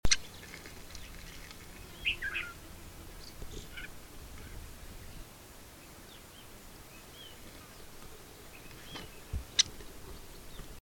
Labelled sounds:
Yellow-crowned Woodpecker (Leiopicus mahrattensis)
- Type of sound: call
- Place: Amreli, Gujarat, India
- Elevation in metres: 160
- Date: 2014-04-01 09:00